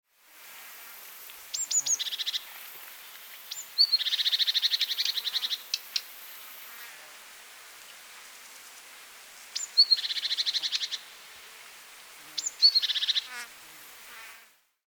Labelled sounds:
Great Tit (Parus major)
- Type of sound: call
- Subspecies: bokharensis
- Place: Zhelturanga, Taukum Desert, Kazakhstan
- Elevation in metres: 360
- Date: 2013-07-21 18:00